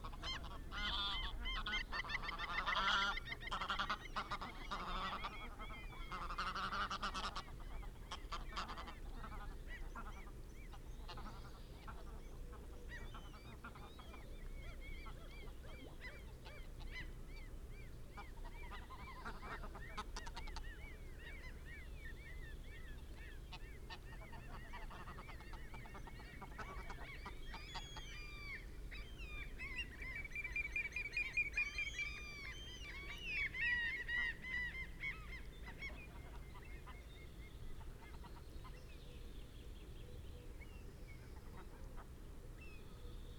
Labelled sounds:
Greylag Goose (Anser anser)
- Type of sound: call
- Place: Dervaig, Argyll and Bute, United Kingdom
- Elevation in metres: 0
- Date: 2015-04-17 08:15
- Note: Greylag calls ... not filtered ... parabolic